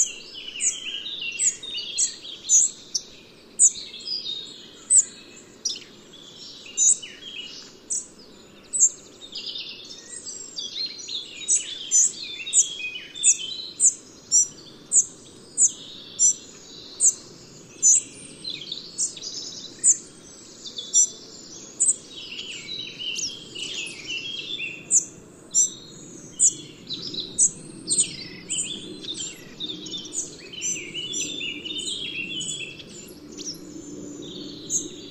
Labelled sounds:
Spotted Flycatcher (Muscicapa striata)
- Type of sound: song